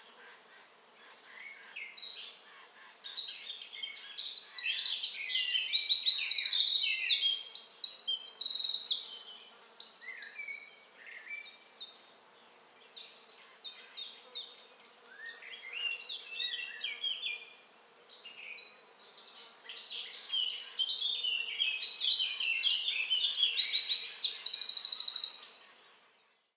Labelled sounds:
Eurasian Wren (Troglodytes troglodytes)
- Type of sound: song